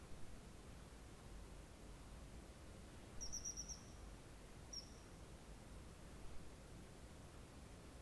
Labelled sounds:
Common Kingfisher (Alcedo atthis)
- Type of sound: call, nocturnal flight call
- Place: Amersfoort, Amersfoort, Utrecht, Netherlands
- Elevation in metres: 10
- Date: 2023-08-22 02:50